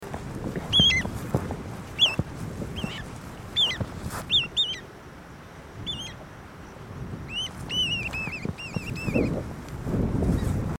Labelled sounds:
American Golden Plover (Pluvialis dominica)
- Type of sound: flight call
- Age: adult
- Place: Trilha do Talha-Mar, PARNA Lagoa do Peixe, Tavares, Rio Grande do Sul, Brazil
- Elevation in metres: 0
- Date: 2019-11-21 07:00